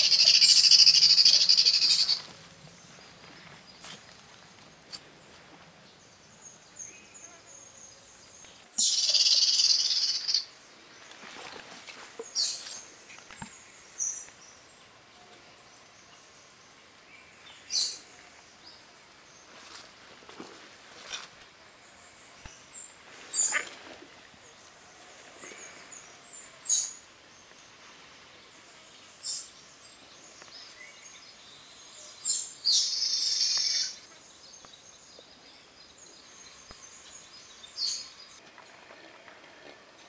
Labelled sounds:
Ceara Gnateater (Conopophaga cearae)
- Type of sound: song